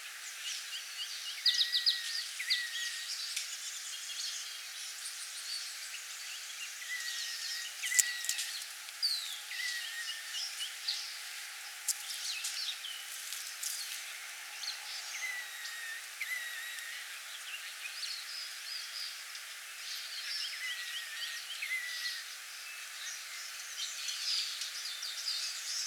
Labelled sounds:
Northern Fiscal (Lanius humeralis)
- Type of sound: song